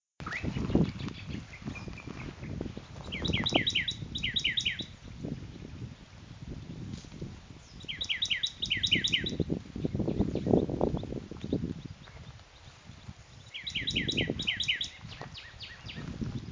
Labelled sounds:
Northern Cardinal (Cardinalis cardinalis)
- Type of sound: song
- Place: Paso de Ovejas, Veracruz, Mexico
- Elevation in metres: 260
- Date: 2019-07-03 13:00
- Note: Filtro alto para ruido de viento amplificado 8db. Grabado con smartphone